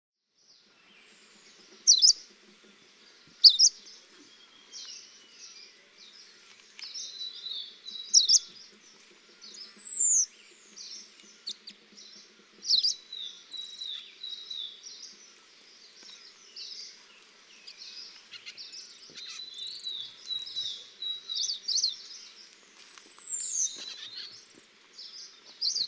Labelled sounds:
Hume's Leaf Warbler (Phylloscopus humei)
- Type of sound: call, song
- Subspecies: humei
- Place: NW of Pangot, Uttarakhand, India
- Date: 2019-04-12 09:30
- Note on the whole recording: Call and song